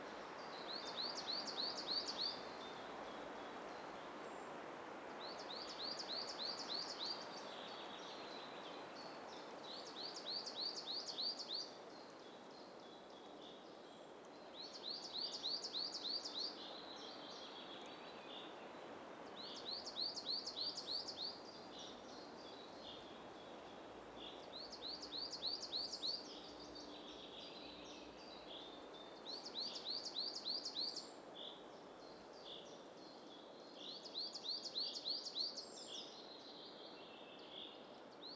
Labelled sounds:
Coal Tit (Periparus ater)
- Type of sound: song
- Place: Aardla, Kastre Rural Municipality, Tartu County, Estonia
- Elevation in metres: 80
- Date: 2023-04-25 06:05